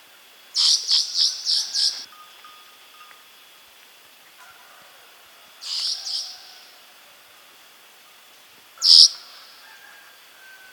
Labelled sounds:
Blue Whistling Thrush (Myophonus caeruleus)
- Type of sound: call
- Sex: male
- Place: Ban Luang Resort, Doi Ang Khang, Chang Wat Chiang Mai, Thailand
- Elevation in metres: 1700
- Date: 2014-03-01 05:45
- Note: One male in gardens of Ban Luang Resort at 1700m. Still completely dark